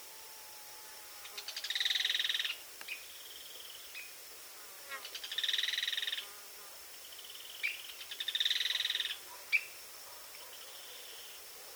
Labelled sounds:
Yellow-chinned Spinetail (Certhiaxis cinnamomeus)
- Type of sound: song